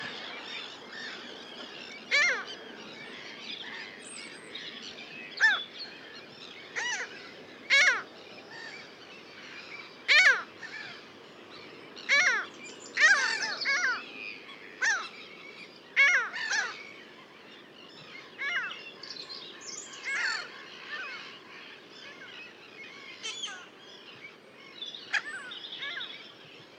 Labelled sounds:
Mediterranean Gull (Ichthyaetus melanocephalus)
- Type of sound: flight call
- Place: Tacumshane, Wexford, County Wexford, Ireland
- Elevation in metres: 0
- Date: 2022-04-16 11:00